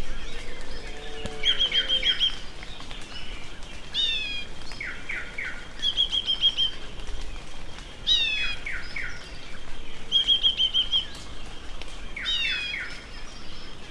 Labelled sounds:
Orange-bellied Euphonia (Euphonia xanthogaster)
- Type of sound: song